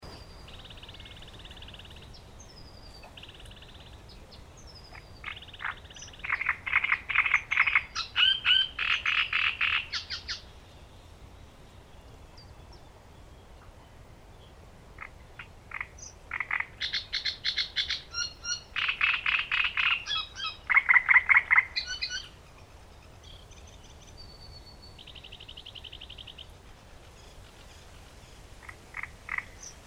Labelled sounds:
Great Reed Warbler (Acrocephalus arundinaceus)
- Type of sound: song
- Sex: male
- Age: adult
- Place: Fysingen, Uppland, Sweden
- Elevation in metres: 15
- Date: 2020-06-10 09:30